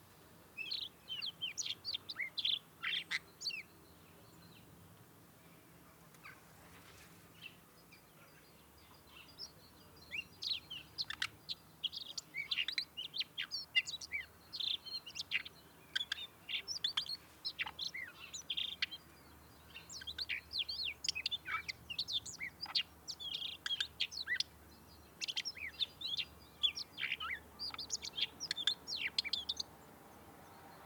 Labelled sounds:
Alpine Accentor (Prunella collaris)
- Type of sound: subsong